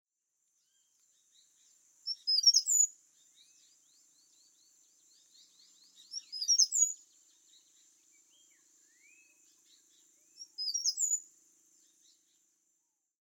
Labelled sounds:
Cabanis's Wren (Cantorchilus modestus)
- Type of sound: song
- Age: adult
- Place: El Fortín, Pijijiapan, Chiapas, Mexico
- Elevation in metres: 10
- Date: 2013-08-02 15:30